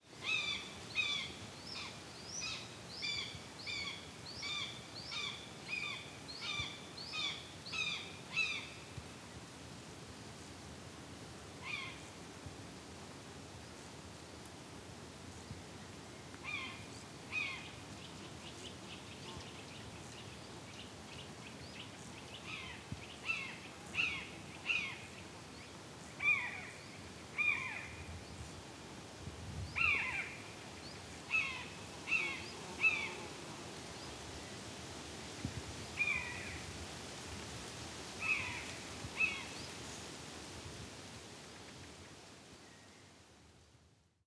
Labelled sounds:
Common Buzzard (Buteo buteo)
- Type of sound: begging call, call
- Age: juvenile
- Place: Naturpark Stromberg-Heuchelberg, Baden-Württemberg, Germany
- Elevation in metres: 320
- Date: 2017-07-03 14:30
- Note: Two Buzzards (juv. and adult), one perched on all tree in mixed forest, the other one comes flying. High-pass filter 75 Hz 48 dB